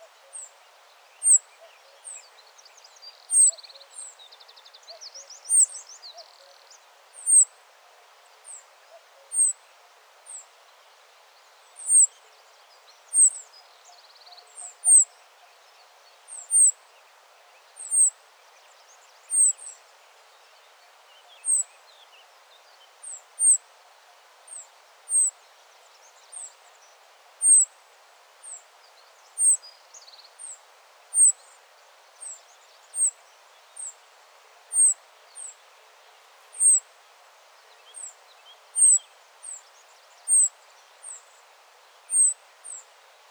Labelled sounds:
Rock Bunting (Emberiza cia)
- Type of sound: alarm call